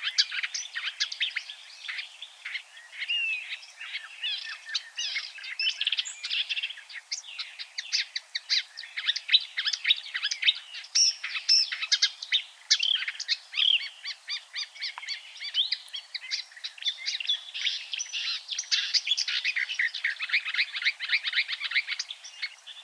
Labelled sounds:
Marsh Warbler (Acrocephalus palustris)
- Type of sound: song